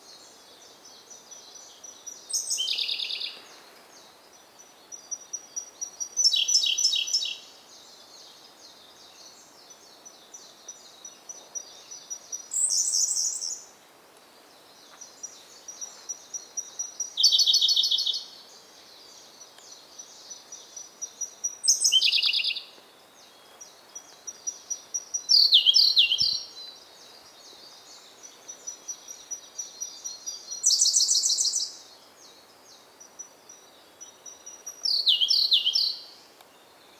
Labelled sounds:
Siberian Blue Robin (Larvivora cyane)
- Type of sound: song
- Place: Karuizawa Yacho No Mori, Nagano, Japan
- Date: 2018-05-14 08:54